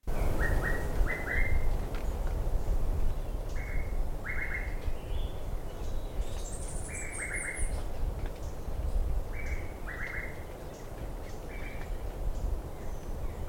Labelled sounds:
Schwartz's Antthrush (Chamaeza turdina)
- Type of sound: call
- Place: PNN Cueva de los Guácharos, Acevedo, Huila, Colombia
- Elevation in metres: 1810
- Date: 2001-11-01